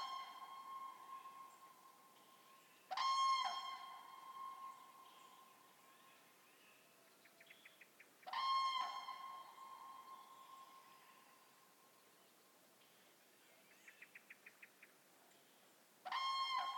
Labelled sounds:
Common Crane (Grus grus)
- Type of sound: duet